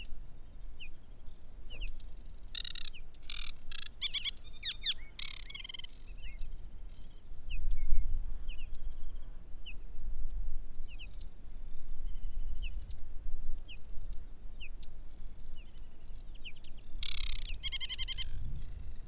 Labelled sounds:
Aquatic Warbler (Acrocephalus paludicola)
- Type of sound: song